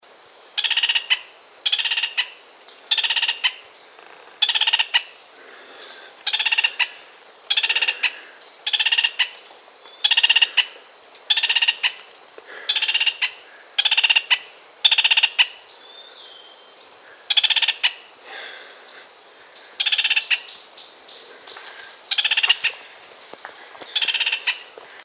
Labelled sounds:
McConnell's Spinetail (Synallaxis macconnelli)
- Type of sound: song
- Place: La Escalera, Sierra de Lema, Bolívar, Venezuela
- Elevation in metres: 1420
- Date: 2005-10-24 06:15